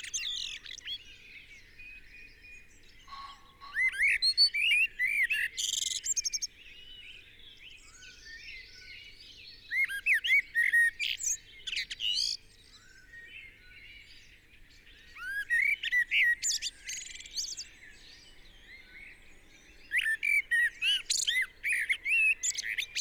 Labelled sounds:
Common Blackbird (Turdus merula)
- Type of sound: song